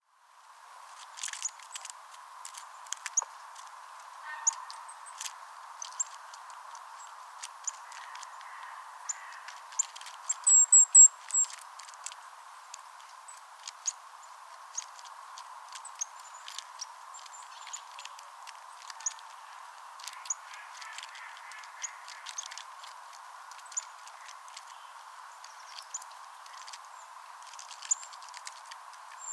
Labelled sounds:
Eurasian Treecreeper (Certhia familiaris)
- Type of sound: call
- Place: Sandemar, Sweden
- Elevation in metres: 10
- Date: 2021-01-24 10:00
- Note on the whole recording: Single bird foraging, contact calls, recorded at close range